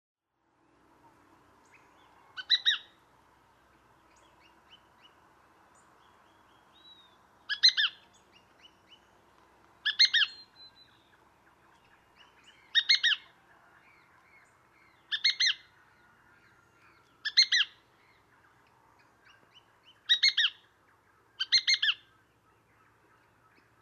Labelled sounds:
White-whiskered Spinetail (Synallaxis candei)
- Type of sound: song
- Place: Ecoparque Los Besotes, Valledupar, Cesar, Colombia
- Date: 2021-11-13 06:00